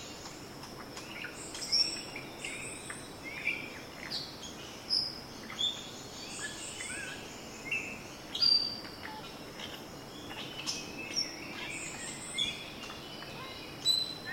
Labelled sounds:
Coleto (Sarcops calvus)
- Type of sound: song
- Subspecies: melanonotus
- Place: Negros; Mt. Canlaon, Philippines
- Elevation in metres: 900
- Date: 2010-04-30
- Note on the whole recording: Previously published on AVoCet as AV10678. Certainty: 100%. ID determined by: not specifically indicated; recordist normally sees birds recorded and indicates if any question; some notes distinctive. GPS: estimate from Google Earth. could include calls